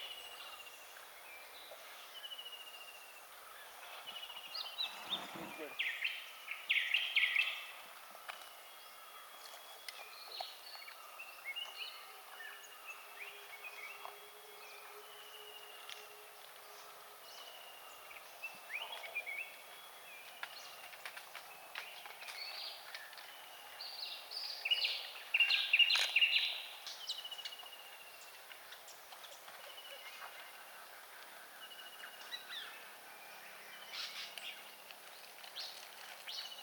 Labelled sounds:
Jerdon's Leafbird (Chloropsis jerdoni)
- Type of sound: call